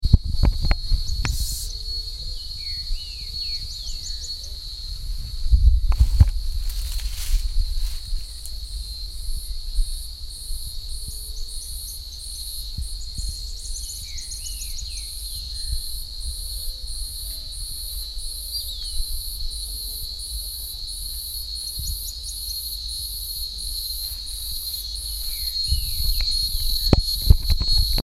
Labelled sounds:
Green-winged Saltator (Saltator similis)
- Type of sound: song
- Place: Israelândia, Israelândia, Goiás, Brazil
- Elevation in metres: 420
- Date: 2017-09-29 08:49
- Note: Between cerrado sensu stricto and semideciduous forest atop Pesque-Pague Pirarucu, with Danilo Sousa and Rodrigo Matias